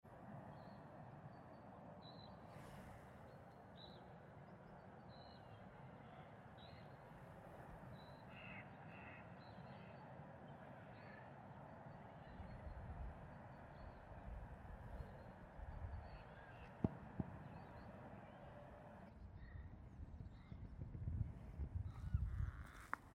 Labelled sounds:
Great Grey Shrike (Lanius excubitor)
- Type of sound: call
- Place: Gmina Goczałkowice-Zdrój (near Zabrzeg), bielski, śląskie, Poland
- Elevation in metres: 240
- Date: 2016-03-14 08:00